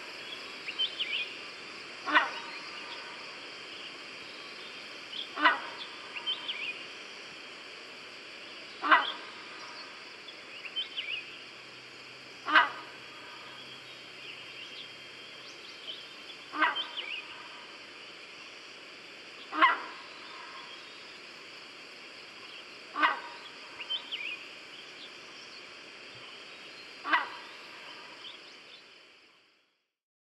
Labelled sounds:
Rhinoceros Hornbill (Buceros rhinoceros)
- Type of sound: call